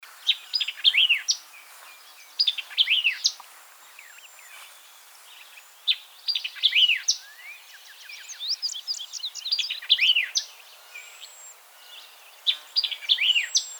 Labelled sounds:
White-eyed Vireo (Vireo griseus)
- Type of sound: song
- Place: Lyons Woods Forest Preserve, Waukegan, Lake County, Illinois, United States
- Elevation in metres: 200
- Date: 2016-05-30 07:24